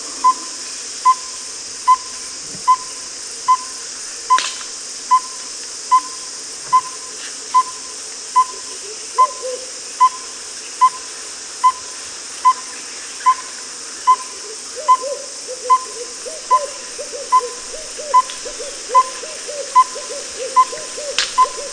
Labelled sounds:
Red-rumped Tinkerbird (Pogoniulus atroflavus)
- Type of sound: song